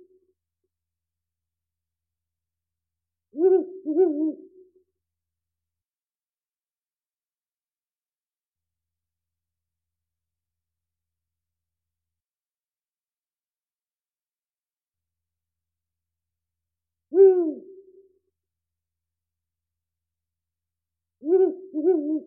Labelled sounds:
Ural Owl (Strix uralensis)
- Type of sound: call